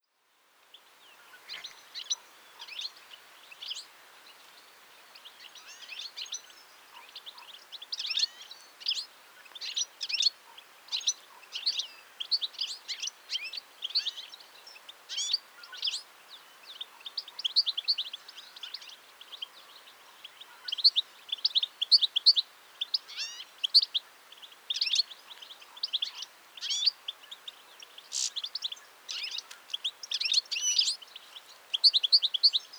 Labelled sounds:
European Goldfinch (Carduelis carduelis)
- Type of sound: call, flight call
- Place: Reola, Kambja Parish, Tartu maakond, Estonia
- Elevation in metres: 30
- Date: 2021-04-27 09:30
- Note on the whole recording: Various calls from flock of 7. HPF